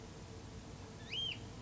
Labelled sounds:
Eurasian Oystercatcher (Haematopus ostralegus)
- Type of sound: nocturnal flight call
- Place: Dompierre-sur-Yon, Vendée, Pays de la Loire, France
- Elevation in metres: 60
- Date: 2020-08-29 03:25
- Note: Could it be an Oystercatcher ?